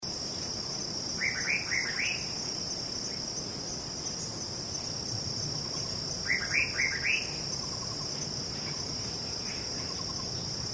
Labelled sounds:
Taiwan Scimitar Babbler (Pomatorhinus musicus)
- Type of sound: song
- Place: Shanshang District, Tainan City, Taiwan
- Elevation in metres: 40
- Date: 2013-12-14 09:12